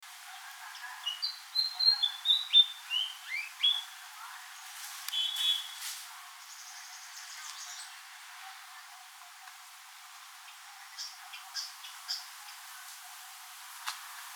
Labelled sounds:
White-spotted Fantail (Rhipidura albogularis)
- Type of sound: call, song
- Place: Aldona, North Goa, Goa, India
- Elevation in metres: 07
- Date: 2013-02-12 15:46